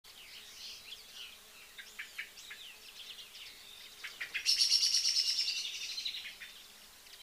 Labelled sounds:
Common Blackbird (Turdus merula)
- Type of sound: flight call
- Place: arroyo algarbe, hinojos, huelva, andalucía, Spain
- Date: 2016-01-26
- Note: Grabación realizada en un arroyo jalonado de zarzas y algunos álamos que actúa de linde entre un trigal y un olivar